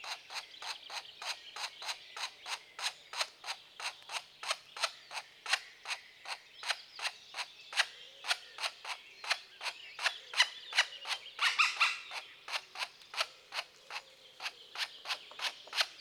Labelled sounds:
European Green Woodpecker (Picus viridis)